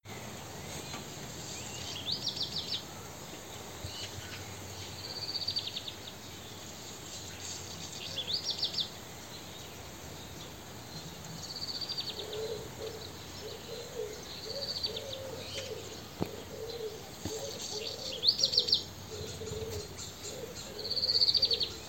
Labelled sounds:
Black Redstart (Phoenicurus ochruros)
- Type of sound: song
- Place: Cuenca Alta del Manzanares (near Soto del Real), Madrid, Comunidad de Madrid, Spain
- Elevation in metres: 950
- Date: 2020-05-26 9:12